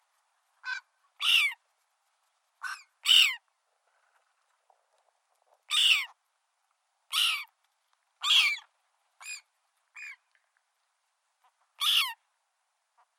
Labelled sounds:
Andean Gull (Chroicocephalus serranus)
- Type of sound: call
- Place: La Paz: La Cumbre, near La Paz, Bolivia
- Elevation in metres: 4600
- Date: 2015-05-12 14:00